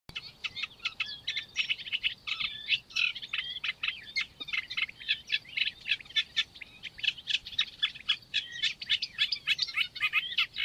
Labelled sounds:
Eurasian Reed Warbler (Acrocephalus scirpaceus)
- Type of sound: song
- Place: Brandenburg (near Heidesee), Brandenburg, Germany
- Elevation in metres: 30
- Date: 2017-05-30 04:42